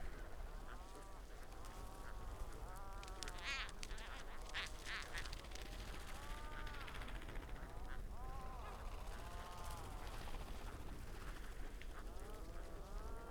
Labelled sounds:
Atlantic Puffin (Fratercula arctica)
- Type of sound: call